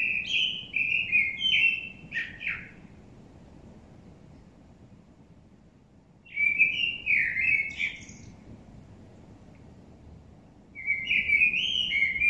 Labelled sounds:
Common Blackbird (Turdus merula)
- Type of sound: song